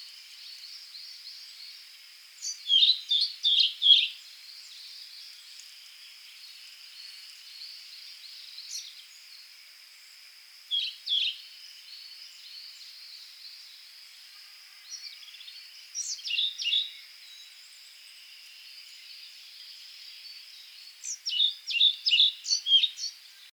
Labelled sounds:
European Pied Flycatcher (Ficedula hypoleuca)
- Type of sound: song